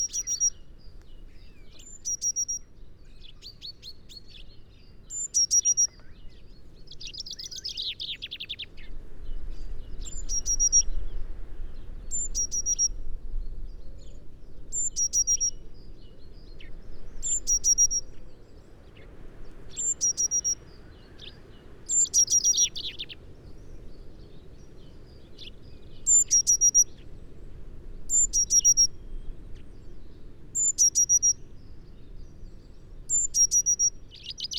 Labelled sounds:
Eurasian Blue Tit (Cyanistes caeruleus)
- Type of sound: call
- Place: Ryedale District (near Helperthorpe), North Yorkshire, England, United Kingdom
- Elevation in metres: 80
- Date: 2018-02-20 07:15
- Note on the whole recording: Blue tit call ... song ... not filtered ... parabolic ... background noise